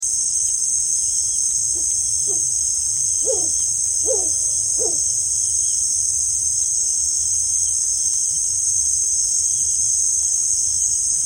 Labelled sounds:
Mottled Owl (Strix virgata)
- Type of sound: call
- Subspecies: centralis
- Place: Catemaco, Veracruz, Mexico
- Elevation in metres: 420
- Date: 2017-04-12 19:55